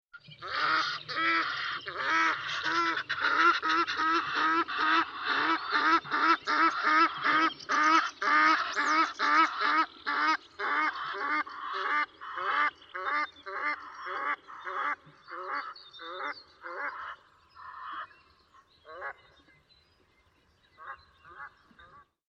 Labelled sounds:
Egyptian Goose (Alopochen aegyptiaca)
- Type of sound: call
- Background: Winterkoning)
- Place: Lauwersmeer, Groningen, Netherlands
- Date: 2007-05-17 11:05
- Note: Two birds in flight